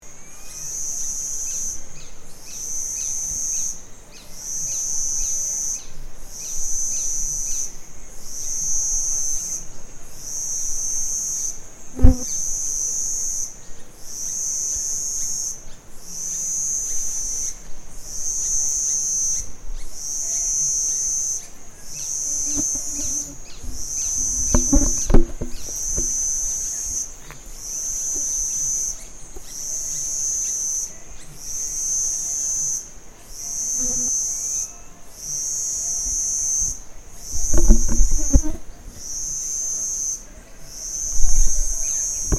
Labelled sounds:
Ochre-bellied Flycatcher (Mionectes oleagineus)
- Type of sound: song
- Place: Santa Fé de Antioquia, Antioquia, Colombia
- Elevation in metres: 650
- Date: 2017-06-23 10:00